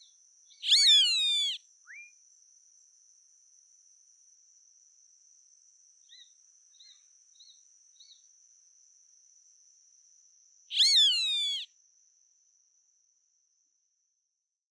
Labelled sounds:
Roadside Hawk (Rupornis magnirostris)
- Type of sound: call